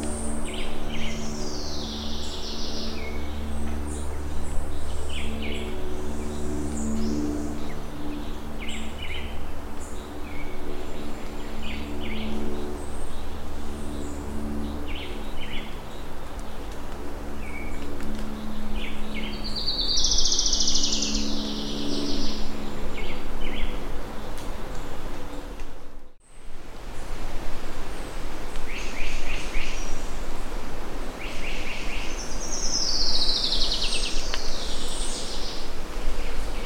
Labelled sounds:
Adelaide's Warbler (Setophaga adelaidae)
- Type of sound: song